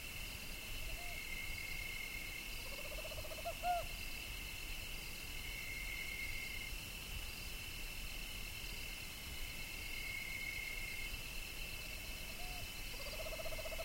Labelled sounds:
Tropical Screech Owl (Megascops choliba)
- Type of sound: song
- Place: Estoraques, Colombia
- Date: 2005-08-01 0:22